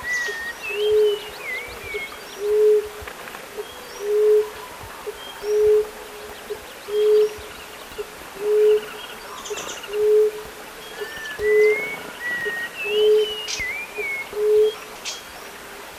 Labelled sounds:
Common Emerald Dove (Chalcophaps indica)
- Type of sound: song